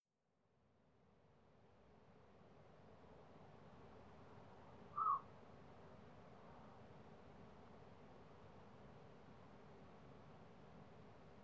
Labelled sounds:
Eurasian Bittern (Botaurus stellaris)
- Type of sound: flight call
- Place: Arnhem, Arnhem, Gelderland, Netherlands
- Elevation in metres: 10
- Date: 2017-09-04 02:59